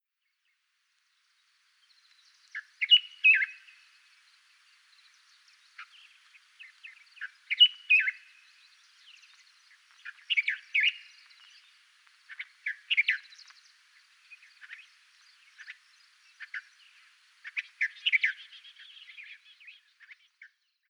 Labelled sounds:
White-spectacled Bulbul (Pycnonotus xanthopygos)
- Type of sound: song
- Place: Taqah, Dhofar Governorate, Oman
- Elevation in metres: 50
- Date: 2019-02-23 06:50